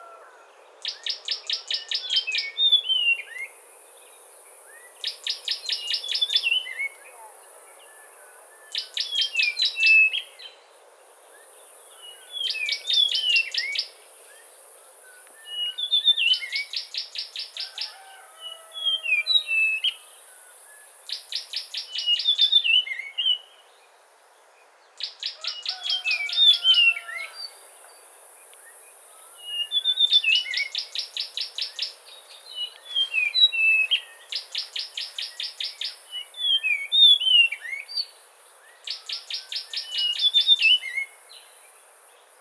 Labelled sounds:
Green-backed Camaroptera (Camaroptera brachyura)
- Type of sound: call
- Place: Ponta do Ouro, Matutuíne, Mozambique
- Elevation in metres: 0
- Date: 2018-11-23 06:00